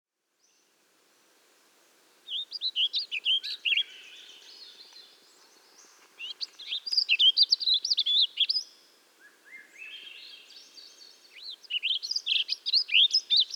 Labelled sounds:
Warbling Vireo (Vireo gilvus)
- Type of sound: song
- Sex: male
- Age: adult
- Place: Forks, Jefferson County, Washington, United States
- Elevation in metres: 380
- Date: 2021-06-03 06:37
- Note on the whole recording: Post dawn but early morning activity. Recorded in a re-growth clear-cut patch of the Olympic Experimental Forest. Several patches have been alternately cleared, thinned, selectively thinned, and allowed to grow to study forest management practices. This area had been clear-cut and was being re-grown as a new bog. This Vireo never actually entered the cut, but hung around the edges of the simple logging road that led into the cut. Wildtronics Parabolic reflector on a Pluggy EM272. MixPre6ii No modification except to remove simple mic handling noise and 12db soft high-pass around 450 Hz